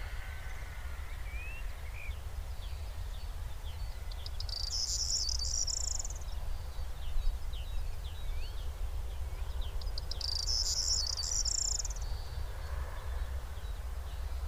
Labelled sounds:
Corn Bunting (Emberiza calandra)
- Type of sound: song